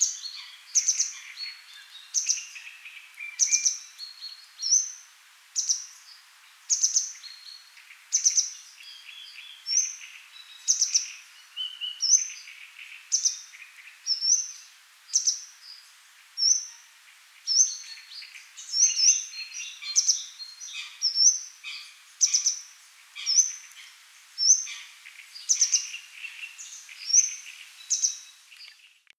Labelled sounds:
Grey Wagtail (Motacilla cinerea)